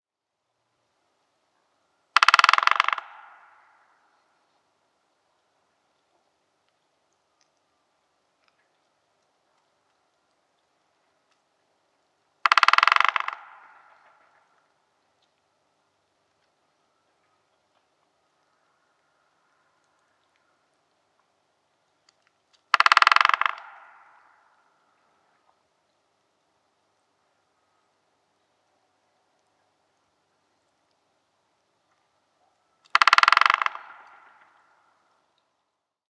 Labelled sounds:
Great Spotted Woodpecker (Dendrocopos major)
- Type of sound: drumming
- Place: Bådahällan, Umeå Municipality, Västerbotten County, Sweden
- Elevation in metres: 0
- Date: 2023-04-05 11:00
- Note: SNR 65dB (ISO/ITU)